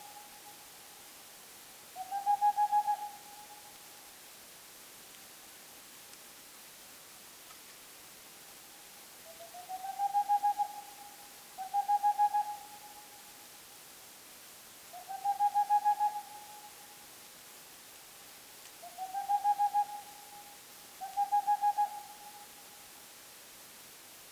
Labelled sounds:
Boreal Owl (Aegolius funereus)
- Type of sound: song